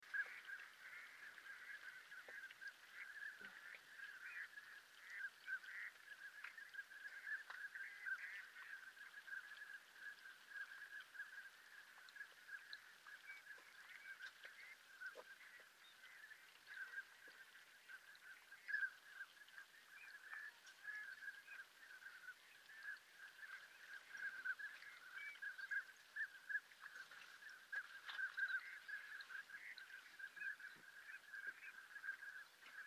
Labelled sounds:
Northern Pintail (Anas acuta)
- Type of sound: call
- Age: adult
- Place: Chong Ming Dong Tan NR, China
- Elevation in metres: 0
- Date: 2019-02-22 9:16
- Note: 成群